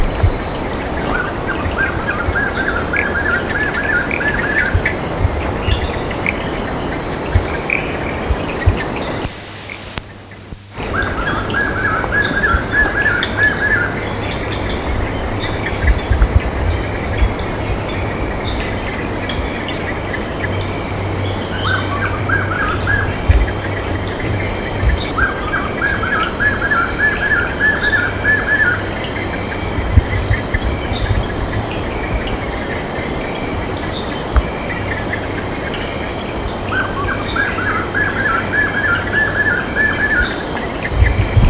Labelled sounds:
Lyre-tailed Nightjar (Uropsalis lyra)
- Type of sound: call
- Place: San Pedro (i.e. Cock of the Rock Lodge), Manu Road (1500-1700), Peru
- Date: 2001-10-15
- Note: series of soft calling bouts. Habitat: Montane forest (>1000 m asl), Roadside, Scrub. Ref: CR01A675